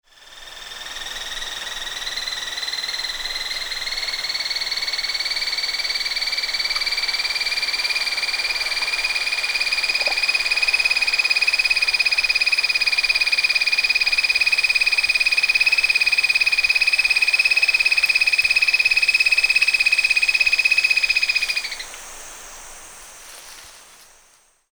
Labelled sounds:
Chestnut-winged Hookbill (Ancistrops strigilatus)
- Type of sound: canto
- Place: Ramal do Igarapé do 12, Brazil
- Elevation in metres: 55
- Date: 2018-07-10 17:30